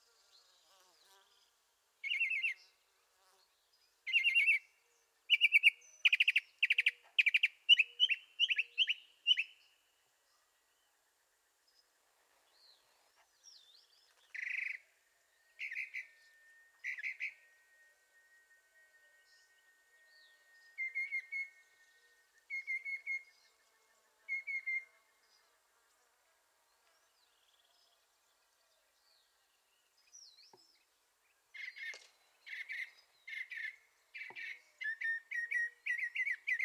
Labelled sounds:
Northern Mockingbird (Mimus polyglottos)